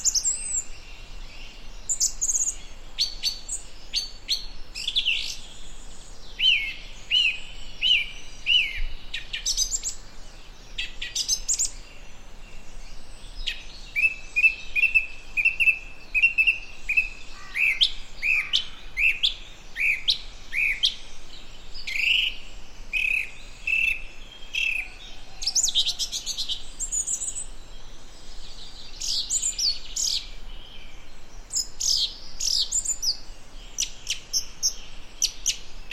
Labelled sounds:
Song Thrush (Turdus philomelos)
- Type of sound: song